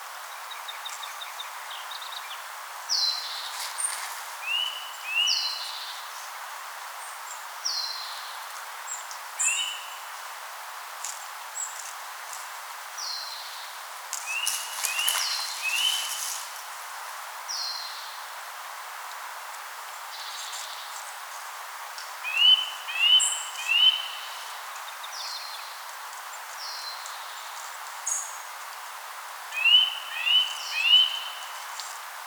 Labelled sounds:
Eurasian Nuthatch (Sitta europaea)
- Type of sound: call
- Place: Baikal Ringing Station, Tankhoy, Irkutsk, Russian Federation
- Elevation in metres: 440
- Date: 2018-05-30 15:09